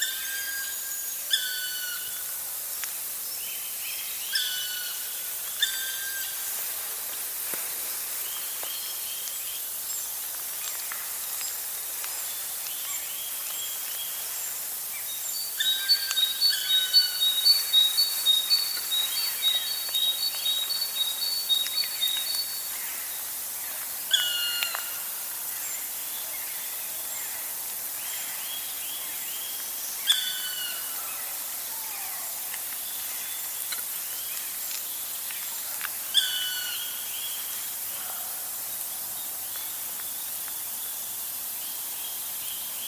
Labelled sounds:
Black Woodpecker (Dryocopus martius)